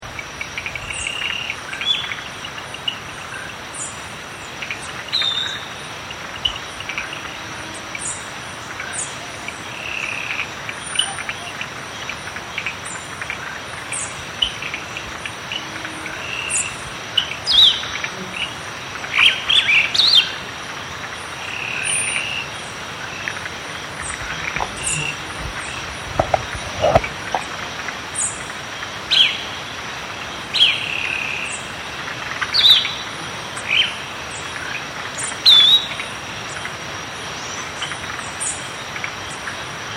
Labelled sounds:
Pale-eyed Thrush (Turdus leucops)
- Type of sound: Song
- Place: Serranías Beu & Chepete, Pilón Lajas Biosphere R., La Paz, Bolivia
- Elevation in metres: 750
- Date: 1998-09-15 17:46
- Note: Note the imitations of Eastern Wood-Pewee Contopus virens, Swainson's Thrush Catharus ustulatus, and (probably) Yungas Manakin Chiroxiphia boliviana. At 1200 m